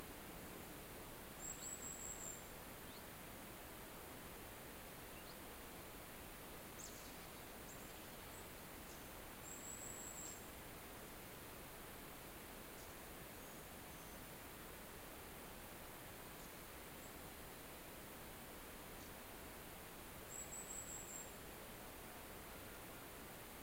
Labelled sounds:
Goldcrest (Regulus regulus)
- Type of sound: call
- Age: adult
- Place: Dubrava, Brescki rajon, Brest Region, Belarus
- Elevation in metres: 160
- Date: 2021-09-26 07:03
- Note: Is it Long-tailed Tit?